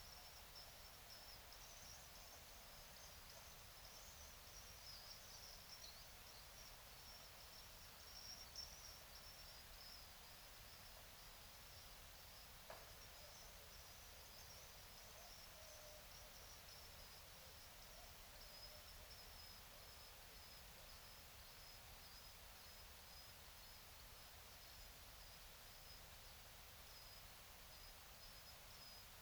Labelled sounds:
White-rumped Swift (Apus caffer)
- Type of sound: begging call